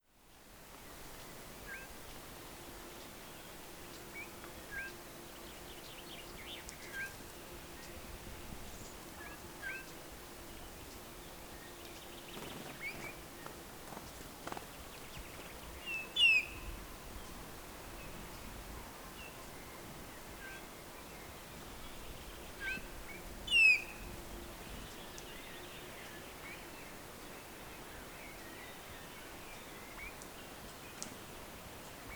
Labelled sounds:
Azores Bullfinch (Pyrrhula murina)
- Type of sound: alarm call, call
- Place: Azores, Portugal
- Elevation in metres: 700
- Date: 2015-07-04 21:00